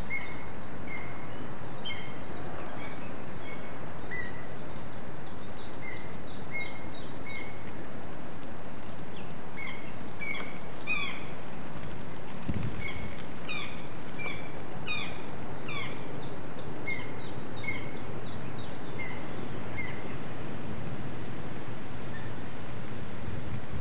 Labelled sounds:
Common Buzzard (Buteo buteo)